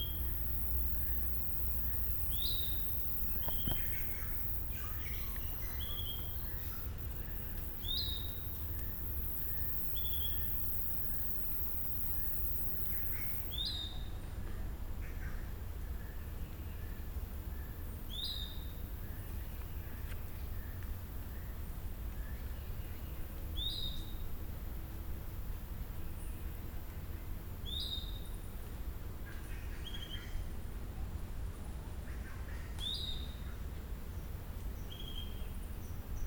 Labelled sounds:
Piratic Flycatcher (Legatus leucophaius)
- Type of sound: song